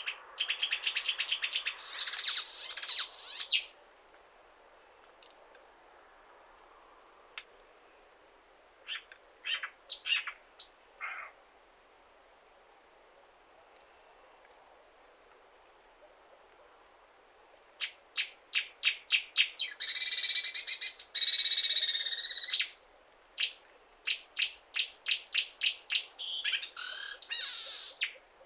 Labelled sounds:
Marsh Warbler (Acrocephalus palustris)
- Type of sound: song